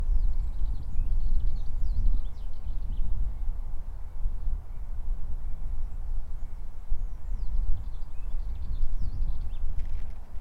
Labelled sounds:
Sardinian Warbler (Curruca melanocephala)
- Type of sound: song
- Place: Tarragonès (near Cambrils), Tarragona, Catalunya, Spain
- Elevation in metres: 30
- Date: 2020-05-18 09:00